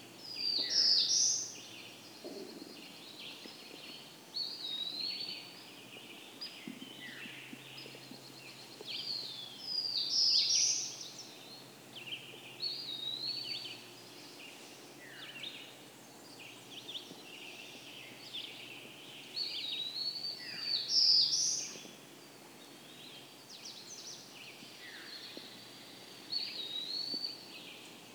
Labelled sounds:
Black-throated Blue Warbler (Setophaga caerulescens)